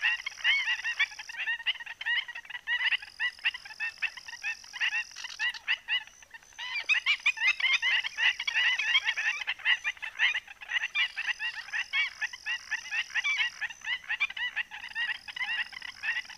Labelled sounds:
Black-winged Stilt (Himantopus himantopus)